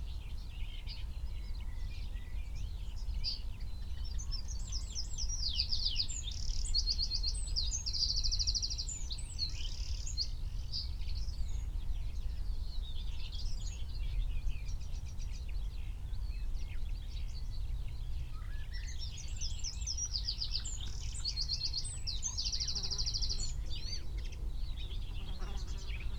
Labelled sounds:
Song Thrush (Turdus philomelos)
- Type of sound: song